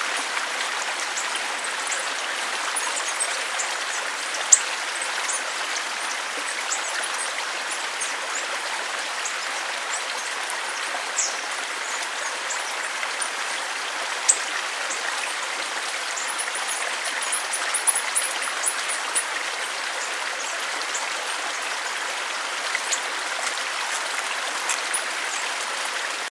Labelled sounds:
Grey-hooded Bush Tanager (Cnemoscopus rubrirostris)
- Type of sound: call